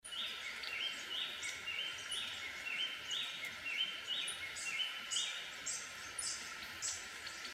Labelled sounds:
Grey-breasted Wood Wren (Henicorhina leucophrys)
- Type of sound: song
- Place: Bogotá, Cerros orientales, Pico Águila, Senderos NE a SE de Monserrate, Colombia
- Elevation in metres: 2750
- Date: 2020-06-28 06:27